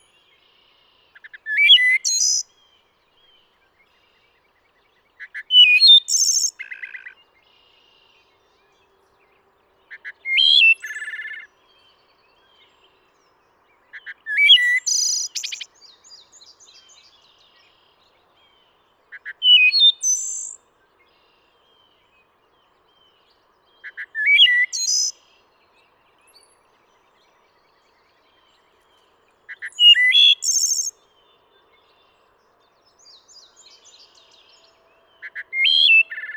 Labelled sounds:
Wood Thrush (Hylocichla mustelina)
- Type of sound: song